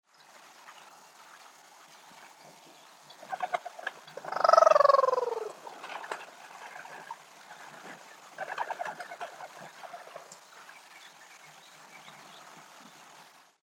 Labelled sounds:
Mourning Collared Dove (Streptopelia decipiens)
- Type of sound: Call
- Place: Ruaha National Park, Iringa, Tanzania
- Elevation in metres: 800
- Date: 2011-11-02 11:30
- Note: One individual calling and taking flight